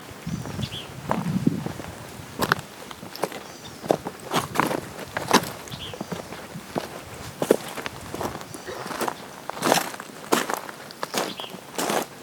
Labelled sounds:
Black-capped Gnatcatcher (Polioptila nigriceps)
- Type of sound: song
- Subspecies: restricta
- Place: United States Rock Corral Canyon, United States
- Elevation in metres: 1115
- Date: 2011-04-19 10:00